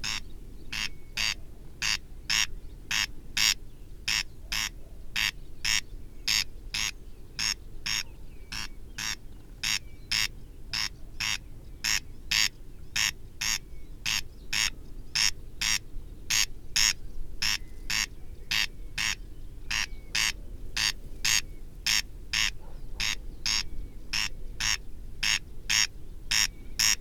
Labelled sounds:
Corn Crake (Crex crex)
- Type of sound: song